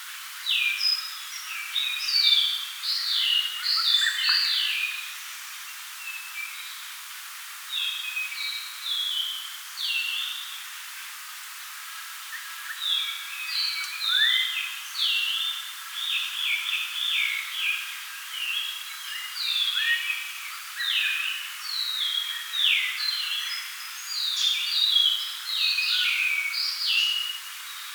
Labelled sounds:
Spot-throat (Modulatrix stictigula)
- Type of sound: song
- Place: Dibililo camp, Mafwemiro forest, Mpwapwa, Dodoma Region, Tanzania
- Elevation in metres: 1972
- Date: 2019-06-08 06:29